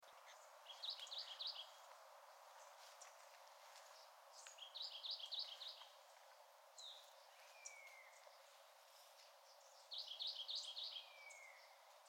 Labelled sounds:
Olive Warbler (Peucedramus taeniatus)
- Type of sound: song
- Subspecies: taeniatus
- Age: adult
- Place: Cañada de León, Santa Catarina Ixtepeji, Oaxaca, Mexico
- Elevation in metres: 2900
- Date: 2021-12-20 12:00